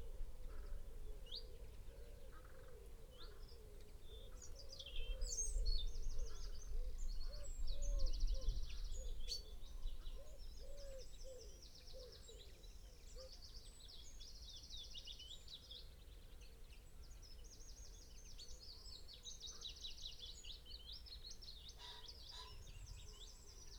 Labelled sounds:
Willow Warbler (Phylloscopus trochilus)